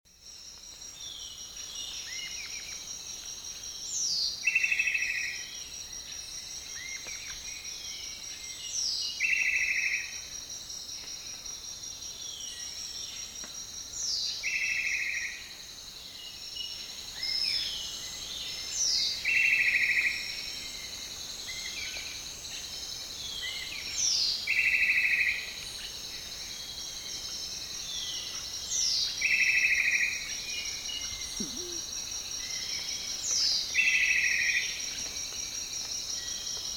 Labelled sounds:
White-breasted Wood Wren (Henicorhina leucosticta)
- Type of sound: song
- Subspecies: leucosticta
- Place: PNN Chiribiquete, cunaré- Amú, Colombia
- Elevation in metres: 350
- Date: 2001-01-02